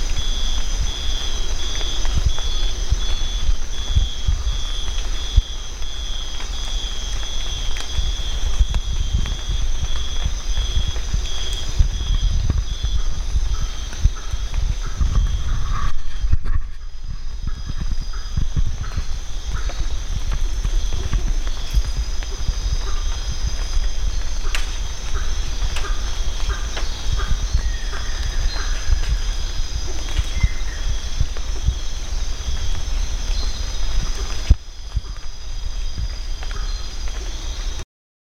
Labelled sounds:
Spectacled Owl (Pulsatrix perspicillata)
- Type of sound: song